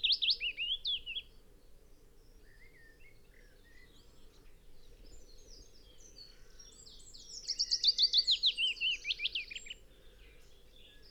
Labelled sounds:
Willow Warbler (Phylloscopus trochilus)
- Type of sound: song